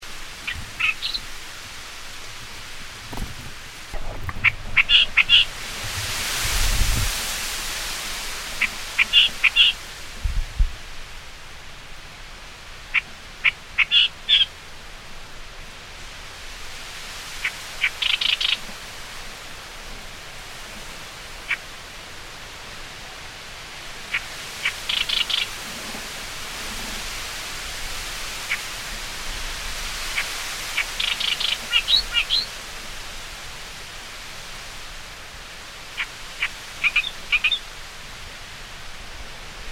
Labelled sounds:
Clamorous Reed Warbler (Acrocephalus stentoreus)
- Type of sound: song
- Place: Fields south of Shuhe, nr Lijiang, Yunnan, China
- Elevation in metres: 2420
- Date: 2012-06-13 11:30
- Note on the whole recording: Calling from inside dense reeds bordering ploughed field